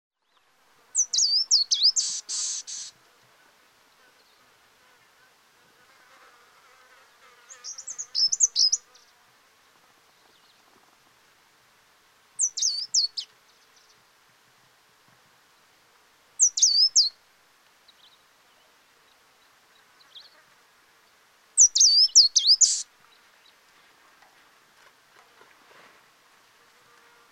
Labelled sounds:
Fairy Flycatcher (Stenostira scita)
- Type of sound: song
- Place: P2250, Tangua, Western Cape, South Africa
- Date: 2017-09-19 10:00